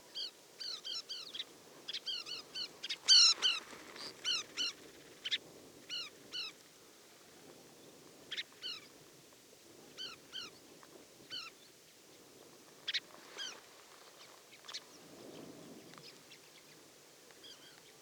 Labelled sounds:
Pere David's Snowfinch (Pyrgilauda davidiana)
- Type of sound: flight call
- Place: Ögiy, Ulziit, Arkhangai, Mongolia
- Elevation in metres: 1300
- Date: 2022-09-09 08:00